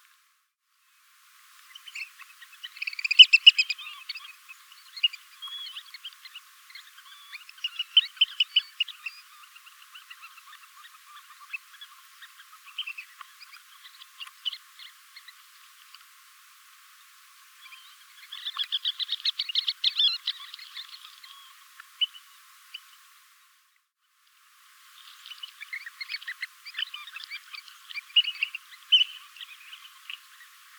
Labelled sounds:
Eurasian Oystercatcher (Haematopus ostralegus)
- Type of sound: call